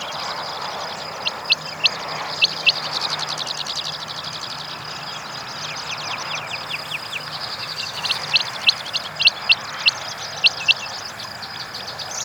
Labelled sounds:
Harlequin Quail (Coturnix delegorguei)
- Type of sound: call
- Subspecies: arabica
- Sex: male
- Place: Alsaruriyah, Abu ʽArish, Jazan Province, Saudi Arabia
- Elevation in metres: 30
- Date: 2023-07-07 07:30